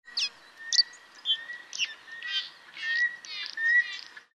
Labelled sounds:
Lesser Striped Swallow (Cecropis abyssinica)